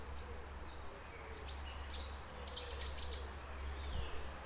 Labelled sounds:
Cetti's Warbler (Cettia cetti)
- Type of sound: call
- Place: Alt Camp (near Santes Creus), Tarragona, Catalunya, Spain
- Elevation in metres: 280
- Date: 2020-08-05 09:00
- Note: sunny; 21 degrees C